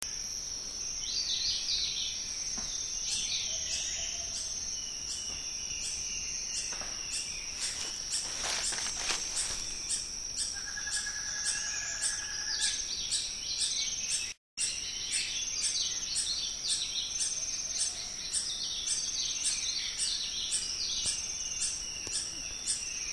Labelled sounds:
Rufous-naped Greenlet (Pachysylvia semibrunnea)
- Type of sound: song
- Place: Cerro de la Paz, nr. Serrania de los Yariguies, mun. Zapatoca Santande, Colombia
- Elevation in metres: 1000